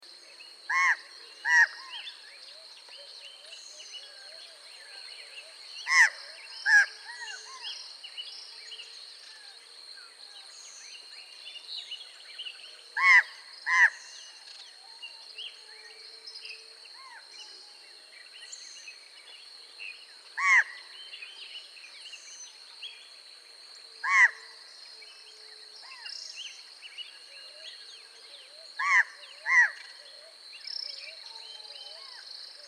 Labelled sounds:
Sinaloa Crow (Corvus sinaloae)
- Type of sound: call
- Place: Las Cabras, Álamos, Sonora, Mexico
- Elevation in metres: 300
- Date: 2019-07-24 05:40
- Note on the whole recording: single bird calling from the top of a utility pole; another in the background